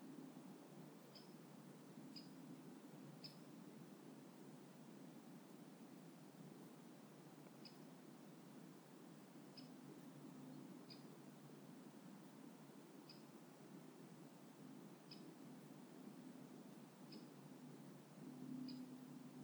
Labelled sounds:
Great Spotted Woodpecker (Dendrocopos major)
- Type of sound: alarm call